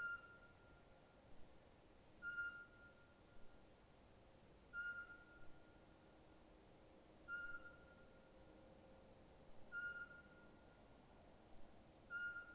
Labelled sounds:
Eurasian Pygmy Owl (Glaucidium passerinum)
- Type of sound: song